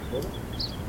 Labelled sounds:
Richard's Pipit (Anthus richardi)
- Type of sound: flight call
- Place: Tessenderlo, Limburg, Vlaanderen, Belgium
- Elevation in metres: 30
- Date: 2017-10-15 09:45